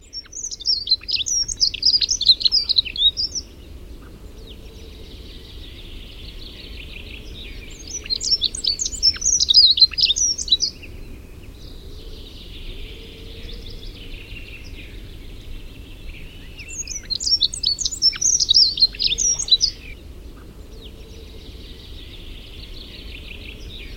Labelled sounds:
Dunnock (Prunella modularis)
- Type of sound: song
- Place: Kassinsaari, Putkilahti, Jyväskylä, Finland
- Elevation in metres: 80
- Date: 2007-04-17 07:00